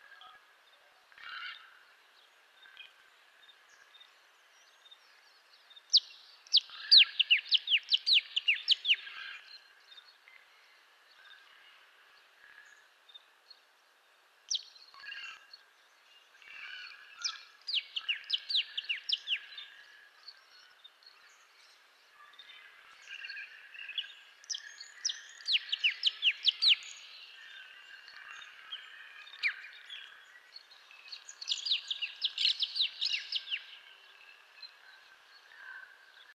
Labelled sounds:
Bolivian Blackbird (Oreopsar bolivianus)